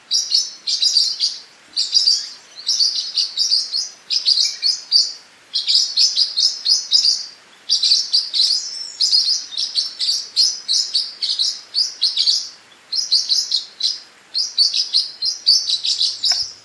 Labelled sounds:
Cobalt-rumped Parrotlet (Forpus xanthopterygius)
- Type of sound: song
- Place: Santa Rita do Novo Destino, Goiás, Chácara Jayrson, Brazil
- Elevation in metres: 500
- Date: 2019-06-14 10:54